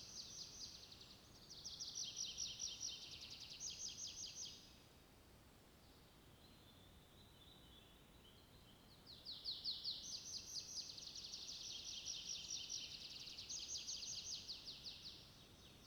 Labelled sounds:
Tree Pipit (Anthus trivialis)
- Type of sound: song